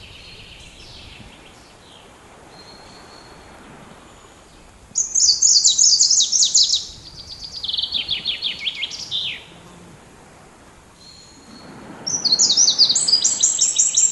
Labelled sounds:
Greenish Warbler (Phylloscopus trochiloides)
- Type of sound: call